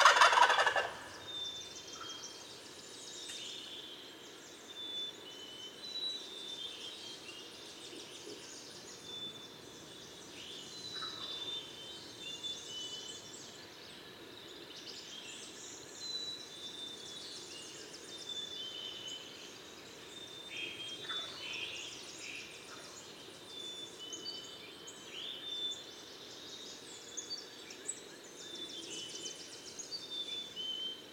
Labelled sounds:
Wild Turkey (Meleagris gallopavo)
- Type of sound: song